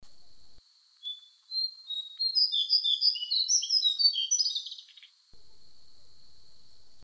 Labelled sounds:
Lesser Shortwing (Brachypteryx leucophris)
- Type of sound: song
- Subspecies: leucophris
- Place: Kalitengah Lor, Glagaharjo, Cangkringan, Sleman, D.I. Yogyakarta, Indonesia
- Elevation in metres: 1000
- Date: 2014-07-27 14:04